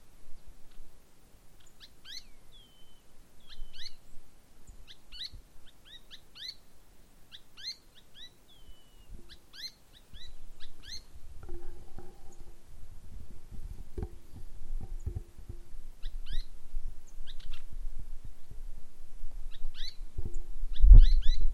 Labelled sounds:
Azara's Spinetail (Synallaxis azarae)
- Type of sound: call